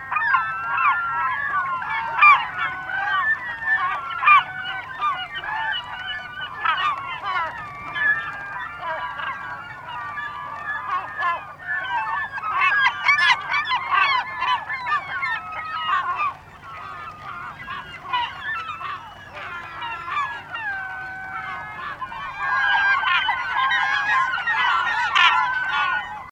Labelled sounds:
Glaucous Gull (Larus hyperboreus)
- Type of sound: call